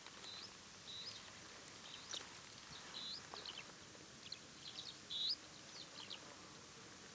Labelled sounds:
Iberian Grey Shrike (Lanius meridionalis)
- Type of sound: call, song
- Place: Arrondissement d'Arles (near Saint-Martin-de-Crau), Bouches-du-Rhone, Provence-Alpes-Côte d'Azur, France
- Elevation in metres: 20
- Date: 2022-11-13 09:00